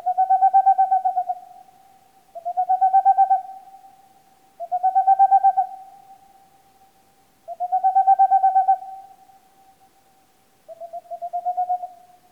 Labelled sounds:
Boreal Owl (Aegolius funereus)
- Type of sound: song